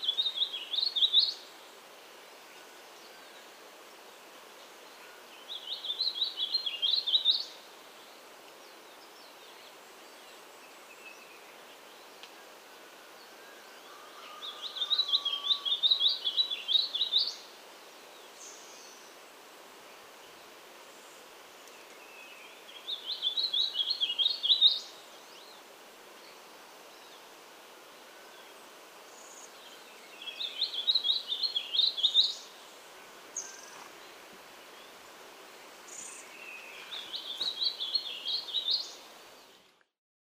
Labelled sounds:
Brown-capped Vireo (Vireo leucophrys)
- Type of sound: song